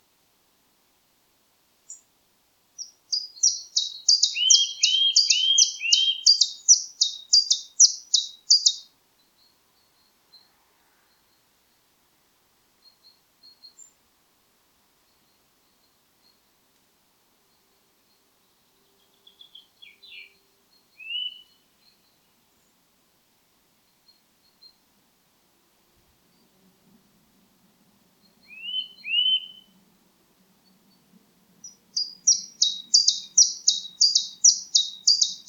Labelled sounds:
Common Chiffchaff (Phylloscopus collybita)
- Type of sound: aberrant, song
- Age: adult
- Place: Viborg, Viborg Municipality, Central Denmark Region, Denmark
- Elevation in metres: 40
- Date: 2021-04-14 16:11